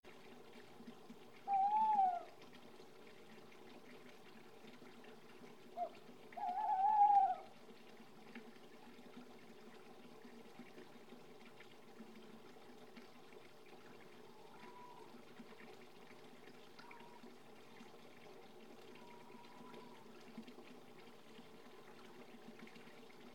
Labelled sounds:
Tawny Owl (Strix aluco)
- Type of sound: song
- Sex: male
- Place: Underhill Farm, Peak National Park, Staffordshire, England, United Kingdom
- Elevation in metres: 340
- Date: 2017-11-01 00:00